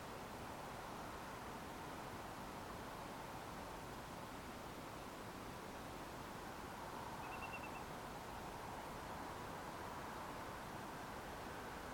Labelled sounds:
Eurasian Whimbrel (Numenius phaeopus)
- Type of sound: flight call
- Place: Wimborne Dorset, United Kingdom
- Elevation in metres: 20
- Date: 2021-04-30 00:00
- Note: Some noise reduction used, Bit confused with this one I am thinking maybe Curlew, Wimbrel or Little Grebe but think it is not fast enough for Little Grebe. Can anyone point me in the right direction please